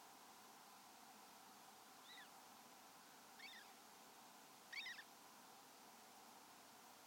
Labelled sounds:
Black Tern (Chlidonias niger)
- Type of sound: nocturnal flight call
- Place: Panazol, Haute-Vienne, Nouvelle-Aquitaine, France
- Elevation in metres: 300
- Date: 2023-06-19 04:22
- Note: very probable